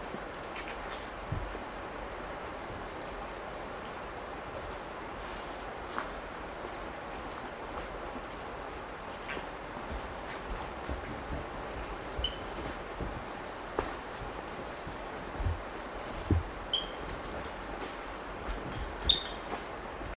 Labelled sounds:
Scale-crested Pygmy Tyrant (Lophotriccus pileatus)
- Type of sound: song